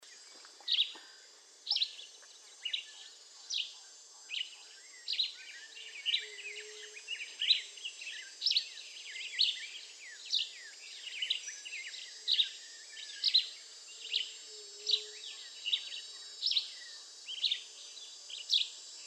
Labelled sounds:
Yellow-green Vireo (Vireo flavoviridis)
- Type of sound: song
- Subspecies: hypoleucus
- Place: Arroyo La Aduana, Álamos, Sonora, Mexico
- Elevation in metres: 500
- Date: 2018-07-23 09:13
- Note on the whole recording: could be one of the ones recorded earlier this morning; another in the background